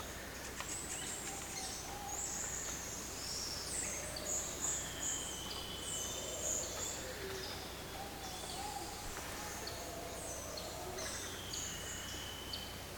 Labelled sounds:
Short-billed Pigeon (Patagioenas nigrirostris)
- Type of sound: song
- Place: Tikal National Park, Peten, Guatemala
- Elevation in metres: 300
- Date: 2016-12-19 07:00